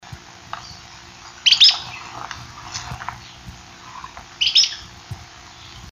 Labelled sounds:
Tawny-crowned Pygmy Tyrant (Euscarthmus meloryphus)
- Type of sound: Call
- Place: Quebrada Limon, Lambayeque, Peru
- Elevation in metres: 500
- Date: 2007-11-06 10:00